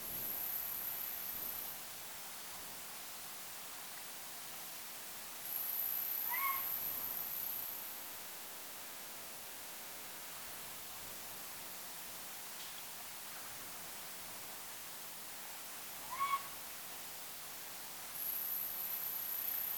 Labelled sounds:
Boreal Owl (Aegolius funereus)
- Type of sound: call